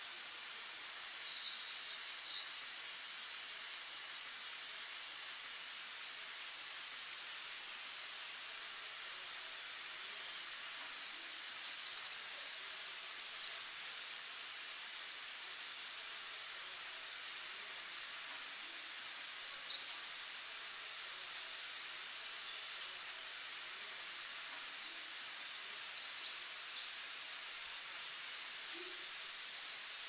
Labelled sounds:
Eurasian Wren (Troglodytes troglodytes)
- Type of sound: song
- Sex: male
- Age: adult
- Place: Tangjiahe NR, Guangyuan, Sichuan, China
- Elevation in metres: 1400
- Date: 2020-11-09 10:22